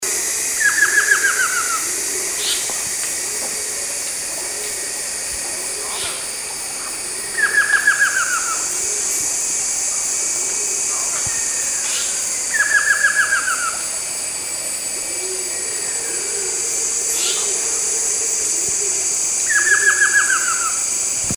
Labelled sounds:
Little Paradise Kingfisher (Tanysiptera hydrocharis)
- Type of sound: song
- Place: Near Ekame Lodge, Elevala River, not far from Kiunga, Western Province, Papua New Guinea
- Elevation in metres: 50
- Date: 2008-09-11 14:30